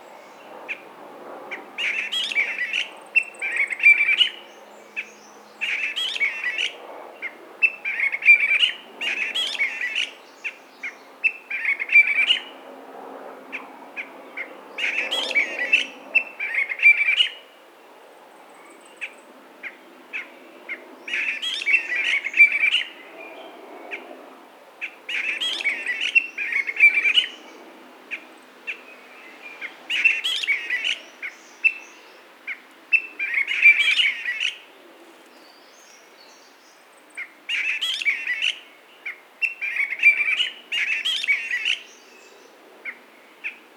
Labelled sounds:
Reunion Bulbul (Hypsipetes borbonicus)